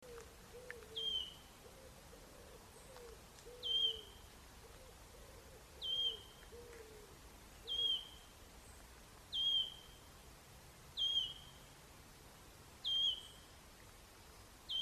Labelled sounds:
Wood Warbler (Phylloscopus sibilatrix)
- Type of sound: call
- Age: juvenile
- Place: Heiligenberg (Heidelberg), Karlsruhe, Baden-Württemberg, Germany
- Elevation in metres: 440
- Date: 2019-07-08 07:15